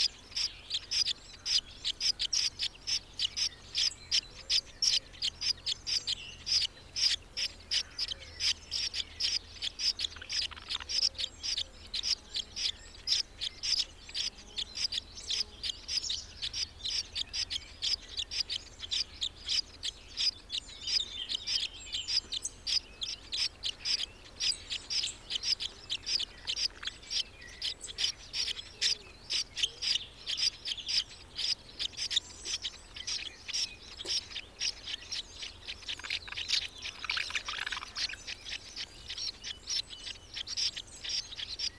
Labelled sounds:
Common House Martin (Delichon urbicum)